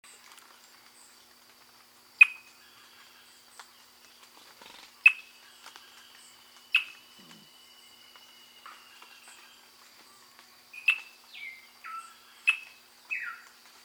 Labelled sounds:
Slaty Bristlefront (Merulaxis ater)
- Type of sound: call, song
- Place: Ubatuba, SP. Folha Seca, Brazil
- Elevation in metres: 10
- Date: 2002-06-11 07:37